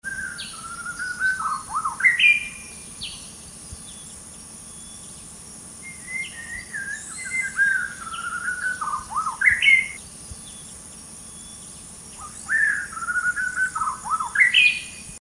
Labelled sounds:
White-crowned Shama (Copsychus stricklandii)
- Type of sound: song
- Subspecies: stricklandii
- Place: Borneo Rainforest Lodge, Danum Valley, Sabah, Borneo, Malaysia
- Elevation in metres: 300
- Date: 2009-08-10